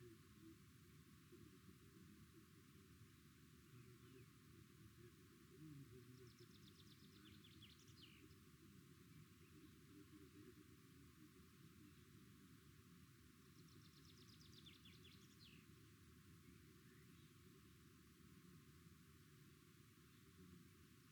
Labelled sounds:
Common Chaffinch (Fringilla coelebs)